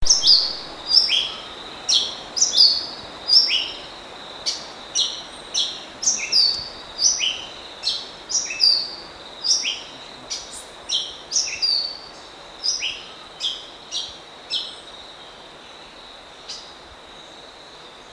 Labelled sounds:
Giant Sunbird (Dreptes thomensis)
- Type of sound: song
- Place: Monte Carmo, Sao Tome
- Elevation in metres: 130
- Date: 2016-08-08 18:00